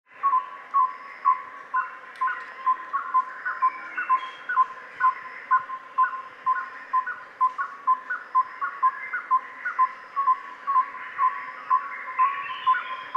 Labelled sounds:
Yellow-rumped Tinkerbird (Pogoniulus bilineatus)
- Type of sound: song
- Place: Kalwelwa area, Mwinilunga, North-Western province, Zambia
- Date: 2019-09-20 08:00